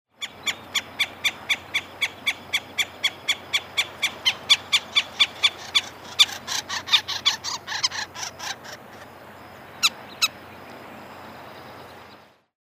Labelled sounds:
Golden-fronted Woodpecker (Melanerpes aurifrons)
- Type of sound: call, flight call
- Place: Kaufer Hubert Memorial Park, Riviera, Kleberg County, Texas, United States
- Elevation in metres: 0
- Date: 2015-05-15 07:21
- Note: one on top of light post called, then second bird calls (grating call) in flight as it approached first bird